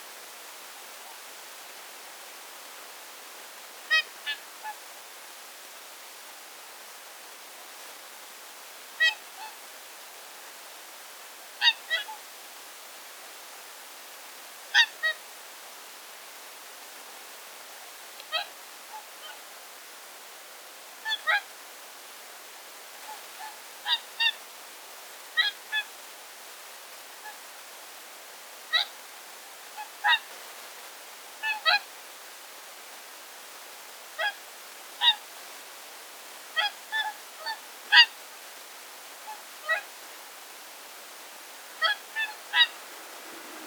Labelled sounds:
Whooper Swan (Cygnus cygnus)
- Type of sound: alarm call, call
- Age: adult, juvenile
- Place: Greifswald, Mecklenburg-Vorpommern, Mesekenhagen, Germany
- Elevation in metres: 0
- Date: 2020-12-21 13:53
- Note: 2 families with juveniles (imm.) on a rape field felt disturbed by my stopped car (about 100m away). Tascam DR-100MkIII + 40cm parabola. wav: 48kHz, 16bit, 1m50s; mp3: 320kbps, HP 600Hz 12dB, NR 12dB